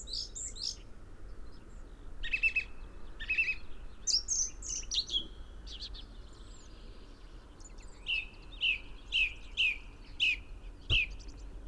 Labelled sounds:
Song Thrush (Turdus philomelos)
- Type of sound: song